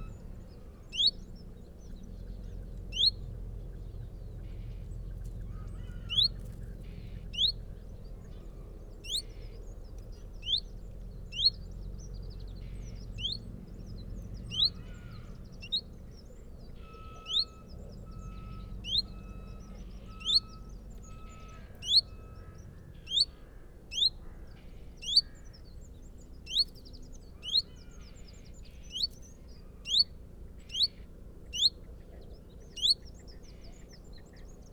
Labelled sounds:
Common Chiffchaff (Phylloscopus collybita)
- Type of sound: call